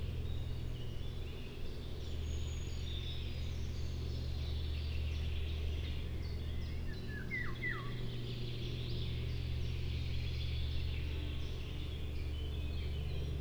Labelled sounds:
Eurasian Golden Oriole (Oriolus oriolus)
- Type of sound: song